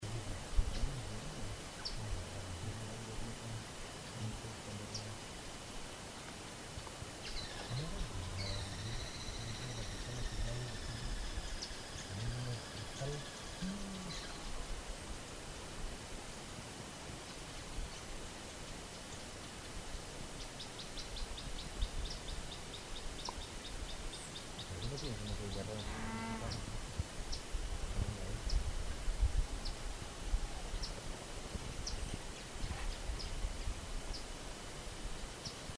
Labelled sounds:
Ash-colored Tapaculo (Myornis senilis)
- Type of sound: call
- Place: Santander, Municipio de Vetas, Paramo de Santurban, Colombia
- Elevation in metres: 3500
- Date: 2012-12-01 06:29
- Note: oak forest habitat